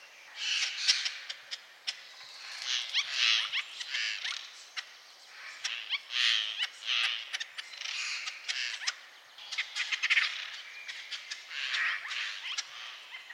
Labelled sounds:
Eurasian Jay (Garrulus glandarius)
- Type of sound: different interaction calls
- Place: Chassey, Côte-d'Or, Bourgogne-Franche-Comté, France
- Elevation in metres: 340
- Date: 2023-03-22 09:00